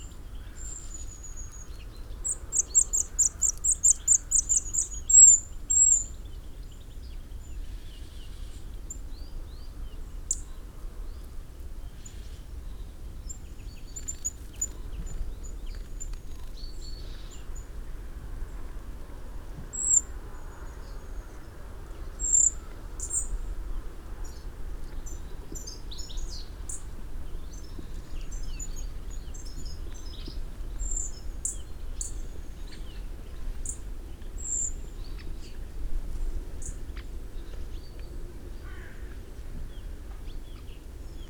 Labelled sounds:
Eurasian Treecreeper (Certhia familiaris)
- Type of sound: call
- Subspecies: britannica
- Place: Ryedale District (near West Lutton), North Yorkshire, England, United Kingdom
- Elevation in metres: 90
- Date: 2011-11-06 09:29
- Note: Treecreeper calls ... not filtered ... parabolic ... background noise